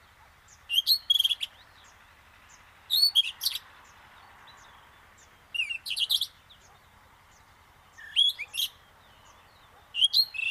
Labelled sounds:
Rufous-tailed Scrub Robin (Cercotrichas galactotes)
- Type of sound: song